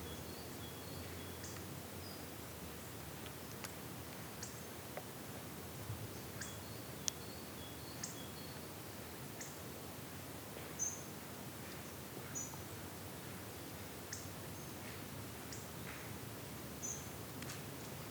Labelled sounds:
Hawfinch (Coccothraustes coccothraustes)